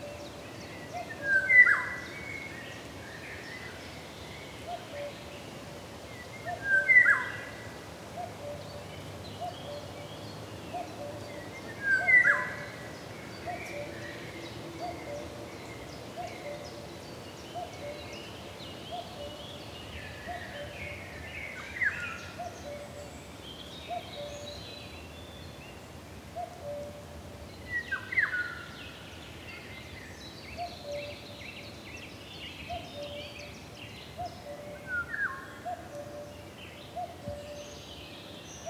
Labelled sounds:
Eurasian Golden Oriole (Oriolus oriolus)
- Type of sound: song